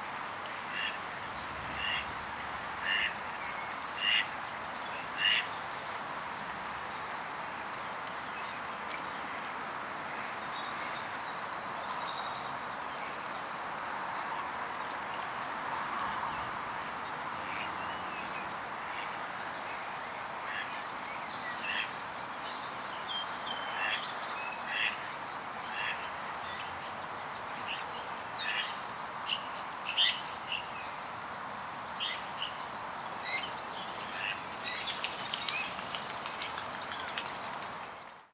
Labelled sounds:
Mallard (Anas platyrhynchos)
- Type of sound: call